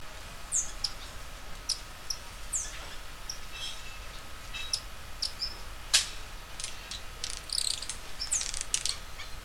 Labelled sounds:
Versicolored Emerald (Chrysuronia versicolor)
- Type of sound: call
- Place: Itatiaia National Park, Rio de Janeiro, Brazil
- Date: 2004-07-29 16:00
- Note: ID certainty 90%. (Archiv. tape 327 side A track 9 seq. D)